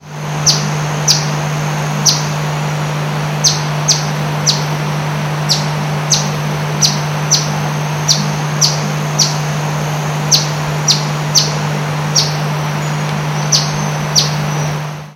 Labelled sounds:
Green Honeycreeper (Chlorophanes spiza)
- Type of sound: song
- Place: Carlos Botelho State Park, Sao Paulo state, Brazil
- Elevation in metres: 100
- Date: 2006-04-07